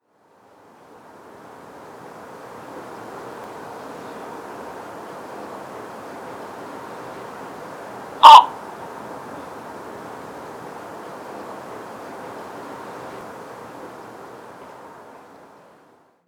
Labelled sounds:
Eurasian Bittern (Botaurus stellaris)
- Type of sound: flight call
- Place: Arnhem, Arnhem, Gelderland, Netherlands
- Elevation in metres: 10
- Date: 2018-09-18 20:45